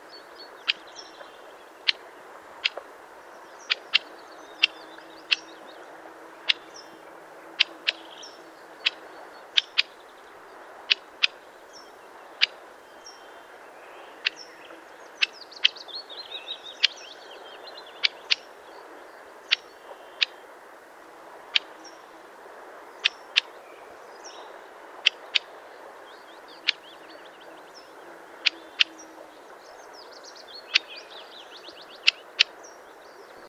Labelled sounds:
Bluethroat (Luscinia svecica)
- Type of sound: alarm call